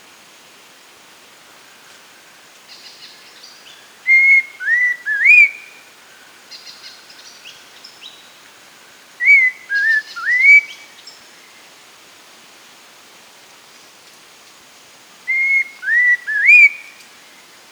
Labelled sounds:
Abbott's Babbler (Malacocincla abbotti)
- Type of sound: song